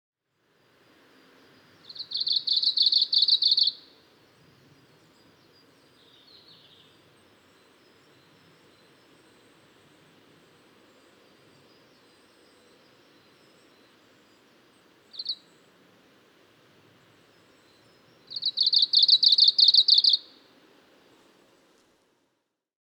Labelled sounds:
Japanese Leaf Warbler (Phylloscopus xanthodryas)
- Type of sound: song
- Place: Mount Fuji north side, Japan
- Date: 2015-05-19 17:00